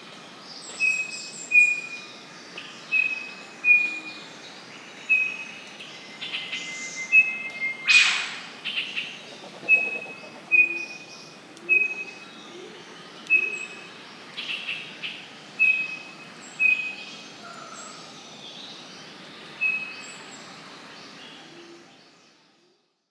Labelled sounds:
Grey-headed Robin (Heteromyias cinereifrons)